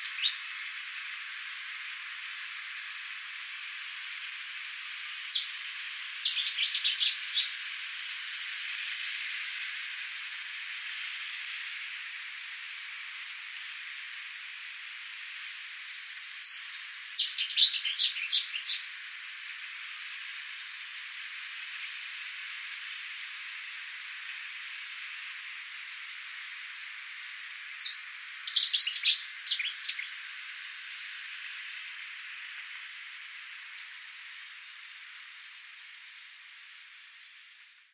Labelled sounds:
Cetti's Warbler (Cettia cetti)
- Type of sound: song